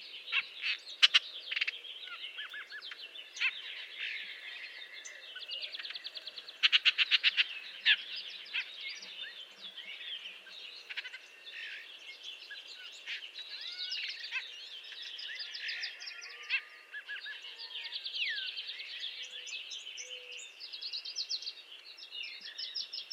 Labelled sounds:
Bullock's Oriole (Icterus bullockii)